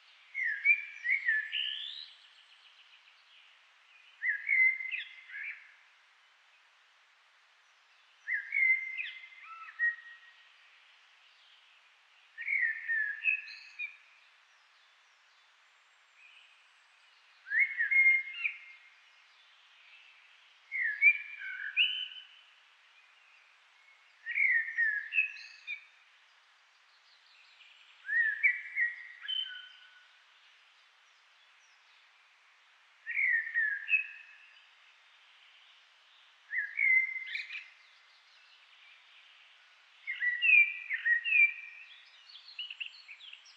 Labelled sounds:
Common Blackbird (Turdus merula)
- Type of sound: song